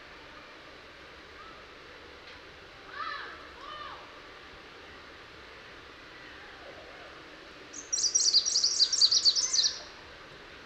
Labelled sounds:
Greenish Warbler (Phylloscopus trochiloides)